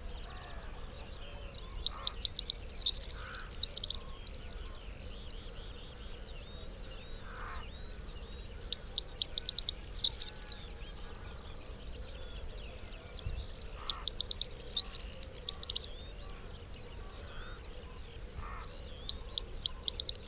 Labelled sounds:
Corn Bunting (Emberiza calandra)